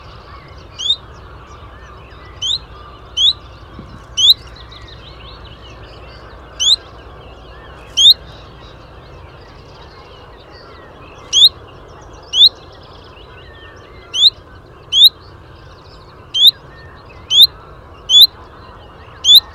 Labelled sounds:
Common Chiffchaff (Phylloscopus collybita)
- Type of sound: call
- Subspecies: collybita
- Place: Lexmond, Vijfheerenlanden, Utrecht, Netherlands
- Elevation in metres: 0
- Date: 2021-04-18 07:50